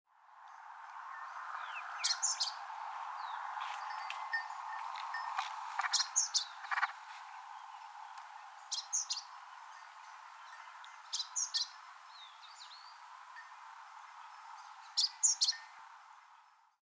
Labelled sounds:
Gambaga Flycatcher (Muscicapa gambagae)
- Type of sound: song
- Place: Ainamoj area, Kerio Valley, Kenya
- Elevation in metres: 1550
- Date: 2018-11-06 10:00
- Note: A three note buzzy jingle repeated..."djrrr-ZEE-whit". Bird singing from the midstory of a mostly leafless tree next to a manyatta, in lightly wooded semi arid rocky savanna habitat